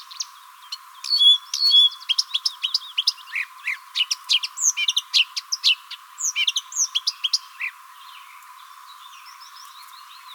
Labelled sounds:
Blyth's Reed Warbler (Acrocephalus dumetorum)
- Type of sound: song